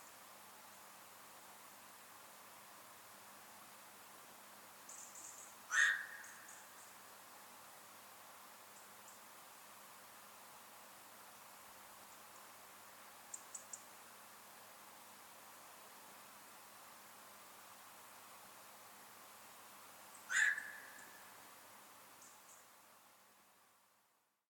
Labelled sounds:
Black-crowned Night Heron (Nycticorax nycticorax)
- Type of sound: call